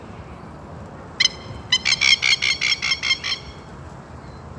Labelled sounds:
Masked Lapwing (Vanellus miles)
- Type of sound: call
- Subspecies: novaehollandiae
- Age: adult
- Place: Royal Botanic Garden Sydney (near Sydney), Council of the City of Sydney, New South Wales, Australia
- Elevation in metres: 10
- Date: 2020-08-20 06:56